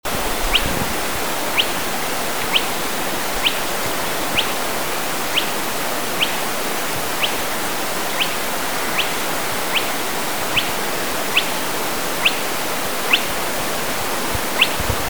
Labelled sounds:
Spotted Crake (Porzana porzana)
- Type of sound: song
- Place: Great Britain, Highland Council, Scotland, United Kingdom
- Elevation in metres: 240
- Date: 2020-05-08 23:17